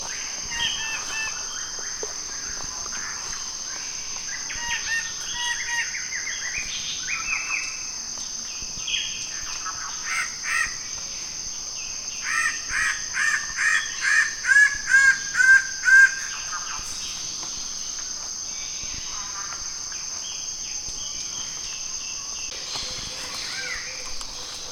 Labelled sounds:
King Bird-of-paradise (Cicinnurus regius)
- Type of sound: alarm call
- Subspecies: rex
- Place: Salawati Island, Papua Barat, Indonesia
- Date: 1997-08-24 07:25